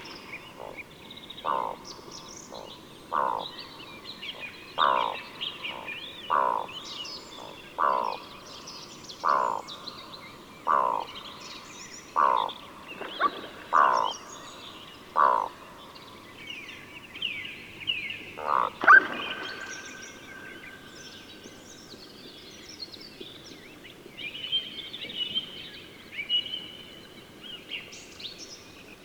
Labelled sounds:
Black-throated Loon (Gavia arctica)